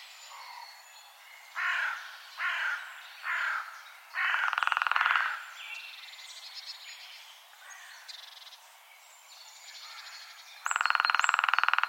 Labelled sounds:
Lesser Spotted Woodpecker (Dryobates minor)
- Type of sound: drumming